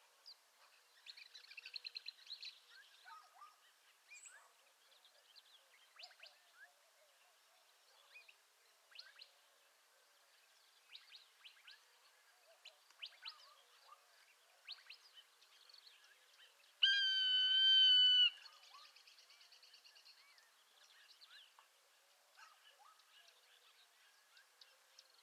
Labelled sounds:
Swainson's Hawk (Buteo swainsoni)
- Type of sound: call